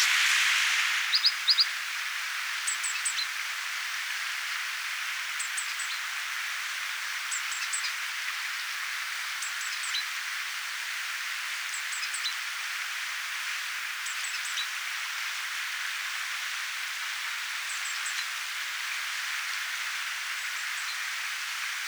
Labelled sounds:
Great Tit (Parus major)
- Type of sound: call
- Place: León (near Villaverde de Arriba), Castilla y León, Spain
- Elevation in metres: 900
- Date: 2023-01-28 11:00